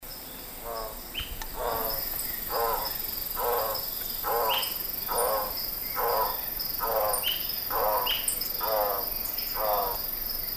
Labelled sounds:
Spot-billed Toucanet (Selenidera maculirostris)
- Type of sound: Song
- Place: RPPN Serra Bonita, Camacan Bahia, Brazil
- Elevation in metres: 700
- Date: 2009-04-28 7:00